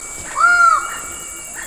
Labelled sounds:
Twelve-wired Bird-of-paradise (Seleucidis melanoleucus)
- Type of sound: song
- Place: Agats, Papua, Indonesia
- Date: 2010-10-31 11:33